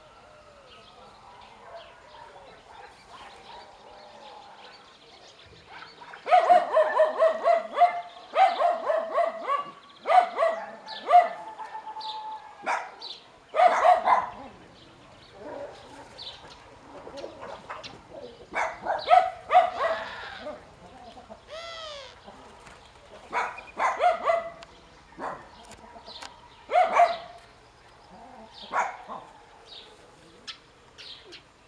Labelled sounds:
Common Wood Pigeon (Columba palumbus)
- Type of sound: song